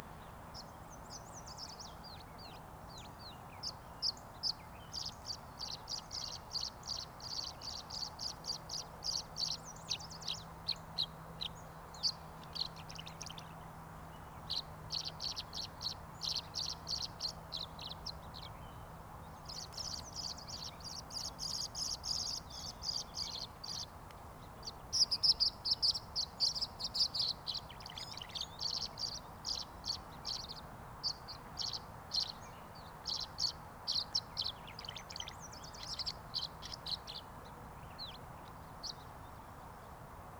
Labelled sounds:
Tree Swallow (Tachycineta bicolor)
- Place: Richardson Nature Center, Hennepin, Minnesota, United States
- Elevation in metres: 260
- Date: 2023-06-07 08:00